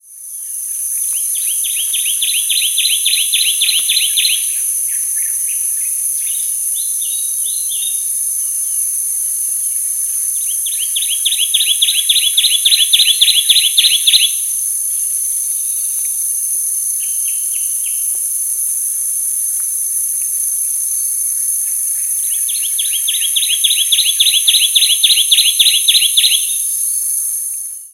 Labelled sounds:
Evergreen Forest Warbler (Bradypterus lopezi)
- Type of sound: song
- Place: Mubwindi Swamp Trail, Rubanda, Kisoro, Western Region, Uganda
- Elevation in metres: 2000
- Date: 2018-03-15 15:30
- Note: Natural song, undergrowth of hilly primary forest